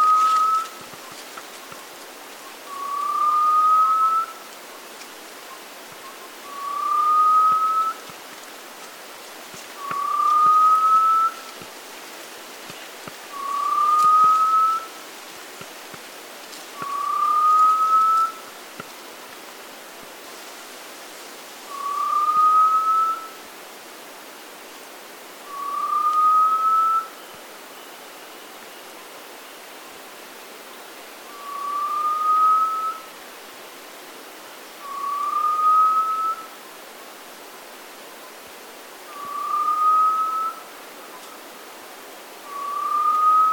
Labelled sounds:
Chestnut-breasted Partridge (Arborophila mandellii)
- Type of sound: song